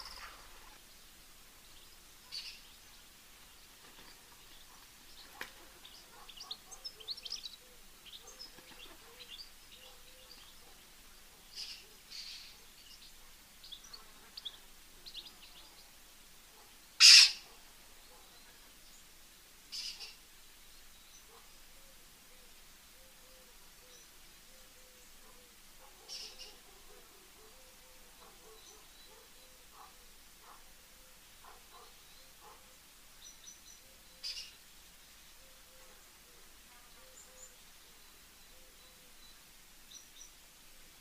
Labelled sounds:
Lesser Kestrel (Falco naumanni)